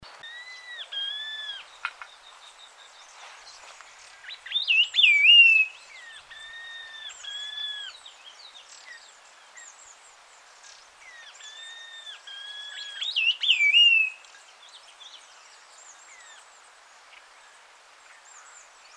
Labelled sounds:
Black-faced Laughingthrush (Trochalopteron affine)
- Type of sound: alarm call, song
- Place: Gaoligongshan National Nature Reserve, China
- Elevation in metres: 1800
- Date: 2002-06-26 16:00